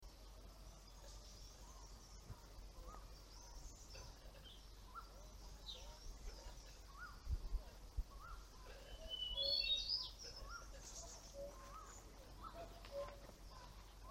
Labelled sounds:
Striated Laughingthrush (Grammatoptila striata)
- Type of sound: call
- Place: Loleygaon, West Bengal, India
- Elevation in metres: 1700
- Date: 2018-04-16 07:52